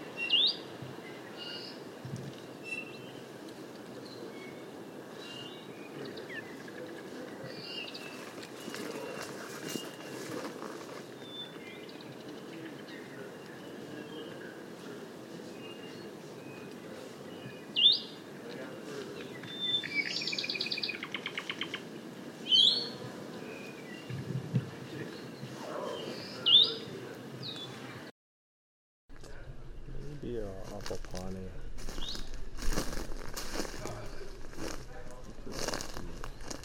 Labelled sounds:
Hawaii Amakihi (Chlorodrepanis virens)
- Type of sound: call